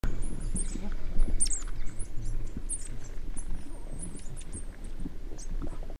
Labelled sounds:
Blue-and-black Tanager (Tangara vassorii)
- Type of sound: call
- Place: bosque protector Pagaibamba, Chotas, Cajamarca, Peru
- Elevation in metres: 3000
- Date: 2008-08-16 17:45